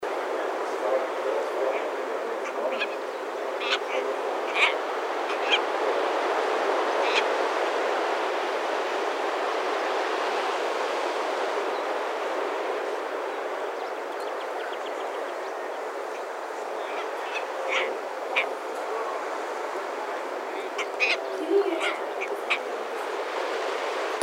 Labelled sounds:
Red-tailed Tropicbird (Phaethon rubricauda)
- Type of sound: call
- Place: Kilauea, Kauai County, Hawaii, United States
- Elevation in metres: 10
- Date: 2015-04-04 14:30
- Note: Calls from 3 birds performong the backpeddling display over lighthouse area